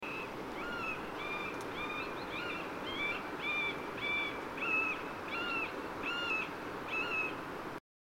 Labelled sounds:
Middle Spotted Woodpecker (Dendrocoptes medius)
- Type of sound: song
- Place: Le Breuil, Allier, Auvergne-Rhône-Alpes, France
- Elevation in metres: 360
- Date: 2021-02-14 11:30